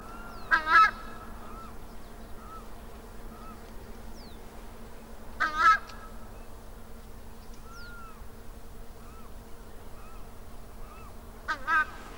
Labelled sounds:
Southern Screamer (Chauna torquata)
- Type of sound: call
- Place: Taim area, Rio Grande do Sul, Brazil
- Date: 2005-08-07 13:00
- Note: ID certainty 100%. (Archiv. tape 381 side B track 40 seq. B)